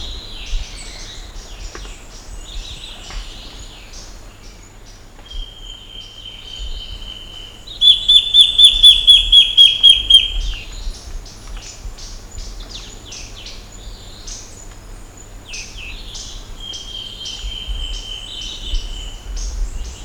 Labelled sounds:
Zeledon's Antbird (Percnostola zeledoni)
- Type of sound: song
- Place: Bilsa Research Station, Ecuador
- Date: 2002-10-10 12:00
- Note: Perch height 1 m. Distance to mike: 3 m. Response to playback. Bird approached on playback. single loud close lousong by male after came in to playback of its own song; also came in to pbk of M. fortis, but no vocal response until played its own vocalisation; distant bird also singing.. Habitat: Evergreen foothill forest, Secondary growth. Ref: EC06A436